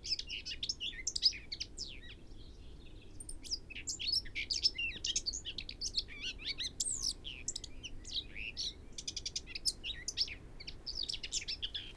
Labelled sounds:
Common Whitethroat (Curruca communis)